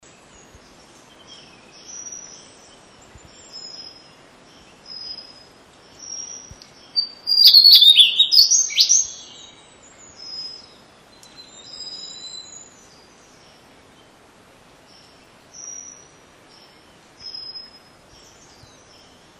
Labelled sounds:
Javan Tesia (Tesia superciliaris)
- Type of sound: song
- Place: Gunung Gede National Park, Java, Indonesia
- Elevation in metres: 1650
- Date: 2009-10-23 09:59